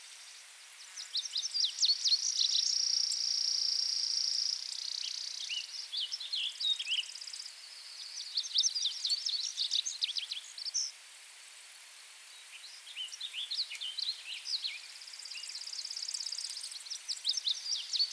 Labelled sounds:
Chipping Sparrow (Spizella passerina)